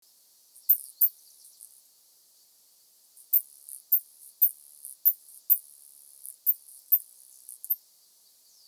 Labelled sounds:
Marvelous Spatuletail (Loddigesia mirabilis)
- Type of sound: lekking
- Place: La Florida, Amazonas, Peru
- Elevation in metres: 2300
- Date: 2006-12-11 7:00
- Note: found this male displaying to 3 other males. During an amazing aerial display they produce these high-pitched metallic sounds, that seem to be partly produced by either wing or tail feathers, adding to the absurdity of this wonderful behavior